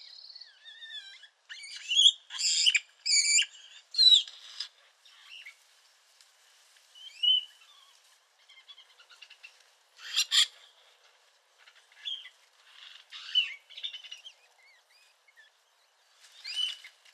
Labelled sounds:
Great-tailed Grackle (Quiscalus mexicanus)